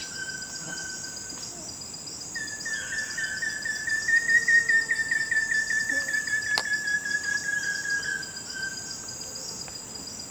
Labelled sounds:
Rufous-fronted Antthrush (Formicarius rufifrons)
- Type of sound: song